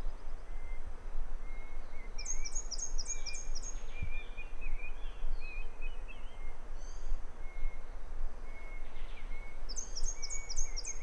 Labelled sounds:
Mistletoebird (Dicaeum hirundinaceum)
- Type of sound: song